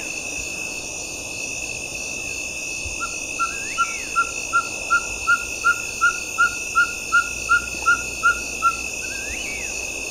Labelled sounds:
Ferruginous Pygmy Owl (Glaucidium brasilianum)
- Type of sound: song